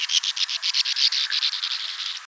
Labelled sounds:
Sand Martin (Riparia riparia)
- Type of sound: flight call
- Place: Kiesgrube near Hurlach, near Kaufering, Oberbayern, Bayern, Germany
- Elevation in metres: 600
- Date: 2017-05-28 19:22
- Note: in a gravel pit (next to B17) with 64 breeding caves a flock of Sand Martins is in air. Unfortunately there is too much trafic nearby, so it is impossible to take a longer recording